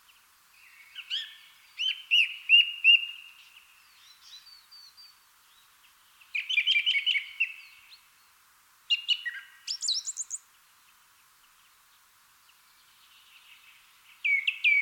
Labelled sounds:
Song Thrush (Turdus philomelos)
- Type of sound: song
- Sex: male
- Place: Kudowa-Zdrój, kłodzki, Województwo dolnośląskie, Poland
- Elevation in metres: 700
- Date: 2019-04-03 08:30